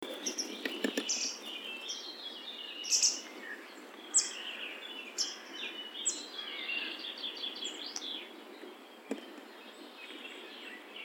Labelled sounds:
White Wagtail (Motacilla alba)
- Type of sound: flight call
- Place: Bobingen / Schwettinger -in Bayern, Germany
- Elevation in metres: 516
- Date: 2019-07-14 06:00